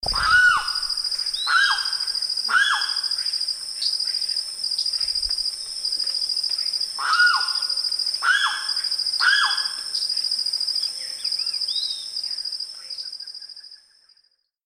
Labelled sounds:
Limpkin (Aramus guarauna)
- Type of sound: song
- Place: Reserva Ecológica de Guapi Açu (REGUA), RJ, Brazil
- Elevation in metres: 30
- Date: 2015-11-30 16:30